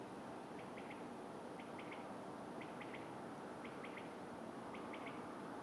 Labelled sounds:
Common Quail (Coturnix coturnix)
- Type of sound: nocturnal flight call
- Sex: male
- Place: Reims, Marne, Grand Est, France
- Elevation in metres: 100
- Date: 2020-04-23 01:00